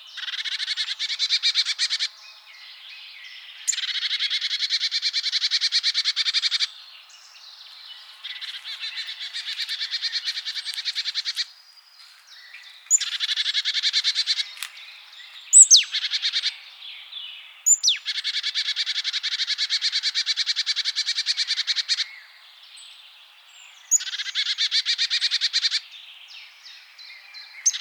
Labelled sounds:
Marsh Tit (Poecile palustris)
- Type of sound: alarm call